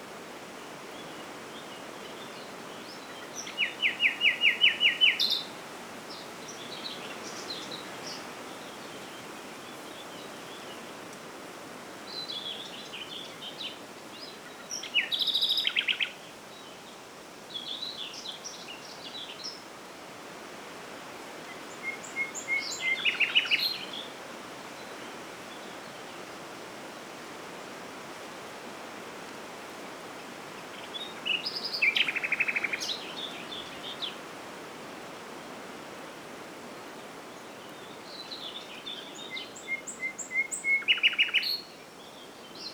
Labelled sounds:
Common Nightingale (Luscinia megarhynchos)
- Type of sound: song